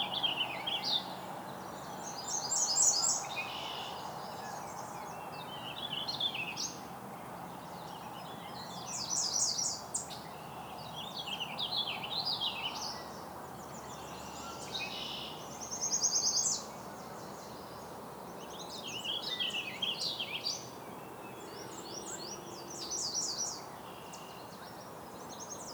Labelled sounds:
American Redstart (Setophaga ruticilla)
- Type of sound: song